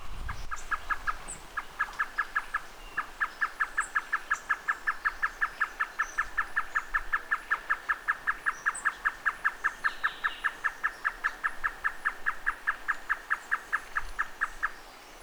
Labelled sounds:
Blackish Tapaculo (Scytalopus latrans)
- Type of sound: song
- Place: Napo: 'Cabañas San Isidro', 1-2 km SW Cosanga, Ecuador
- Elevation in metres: 2100
- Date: 2024-03-09 13:49